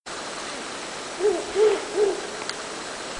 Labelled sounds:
Mottled Owl (Strix virgata)
- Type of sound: song
- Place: Campo Belo do Sul, Santa Catarina, Brazil
- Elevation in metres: 900
- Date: 2011-06-16 20:40